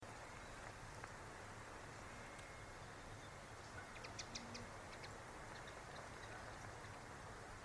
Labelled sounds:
Common Linnet (Linaria cannabina)
- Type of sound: flight call
- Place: Briteiros (Santo Estêvão), Guimarães, Braga, Portugal
- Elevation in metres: 130
- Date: 2022-03-05 16:46